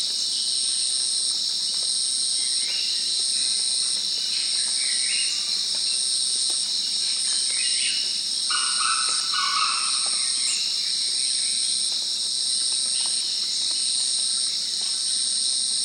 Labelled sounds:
Grey Junglefowl (Gallus sonneratii)
- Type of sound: call